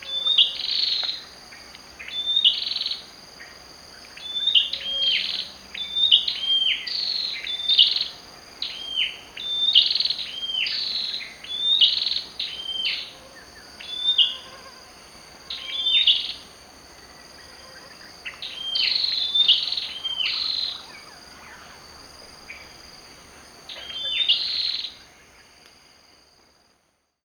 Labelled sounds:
Ashy Tailorbird (Orthotomus ruficeps)